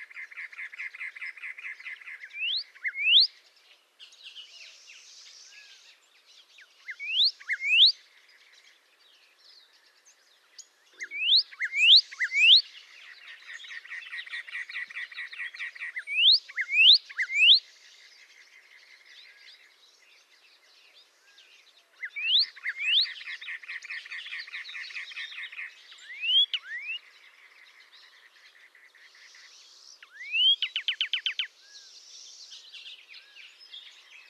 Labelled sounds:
Pyrrhuloxia (Cardinalis sinuatus)
- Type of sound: song